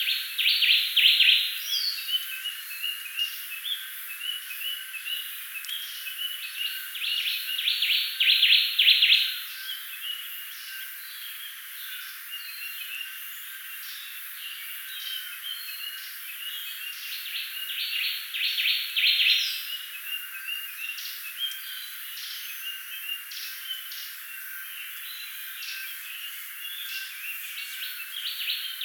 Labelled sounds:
Evergreen Forest Warbler (Bradypterus lopezi)
- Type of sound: song
- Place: Vikongwa camp and general area, Ndundulu, Udzungwa Mts, Tanzania
- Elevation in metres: 1385
- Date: 2018-11-03 13:06
- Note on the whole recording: Volume increase and aggressive high pass filter applied using Audacity. Duet